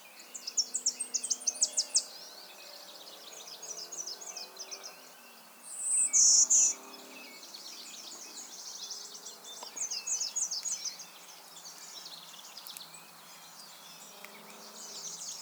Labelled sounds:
Golden-winged Warbler (Vermivora chrysoptera)
- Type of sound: song